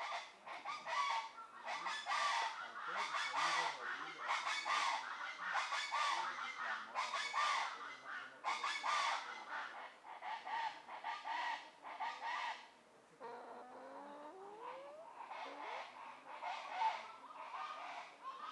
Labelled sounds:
Rufous-headed Chachalaca (Ortalis erythroptera)
- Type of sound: song